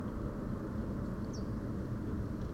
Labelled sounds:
Yellowhammer (Emberiza citrinella)
- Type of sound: nocturnal flight call
- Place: Saint-Junien, Haute-Vienne, Nouvelle-Aquitaine, France
- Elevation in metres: 220
- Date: 2021-10-23 07:11